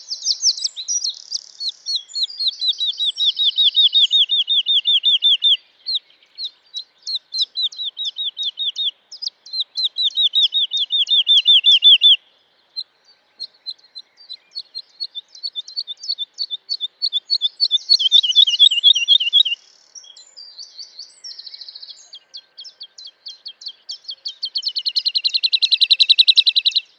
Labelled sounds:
Woodlark (Lullula arborea)
- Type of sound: song